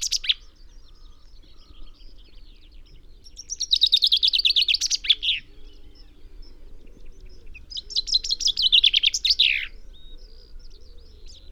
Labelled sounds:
Common Chaffinch (Fringilla coelebs)
- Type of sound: song